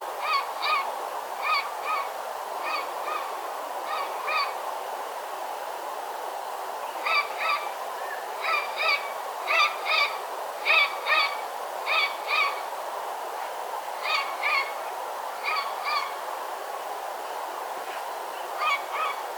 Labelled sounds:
Vinaceous-breasted Amazon (Amazona vinacea)
- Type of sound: song
- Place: Parque Nacional da Serra do Itajaí, Botuverá, Santa Catarina, Brazil
- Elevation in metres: 340
- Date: 2013-09-19 13:59
- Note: eight individuals flying